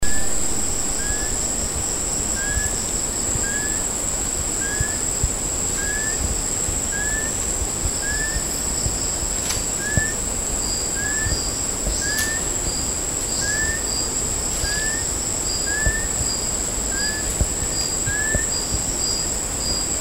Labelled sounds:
Rufous-collared Kingfisher (Actenoides concretus)
- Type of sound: call
- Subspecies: borneanus
- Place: Rainforest Discovery Center, Forest Trail, Sepilok, Sandakan, Sabah, Malaysia
- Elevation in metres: 40
- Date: 2009-08-05
- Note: A pair calling to each other at the base of the canopy walkway in a bamboo thicket